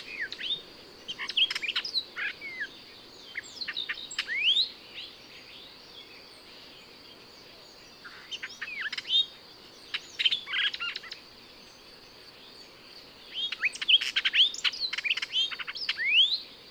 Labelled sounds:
Hooded Oriole (Icterus cucullatus)
- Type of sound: dawn song